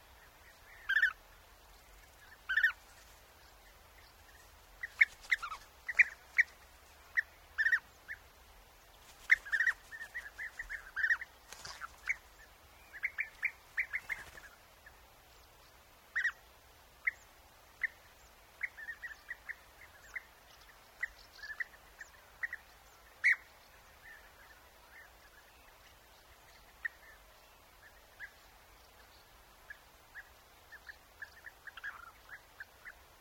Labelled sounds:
European Bee-eater (Merops apiaster)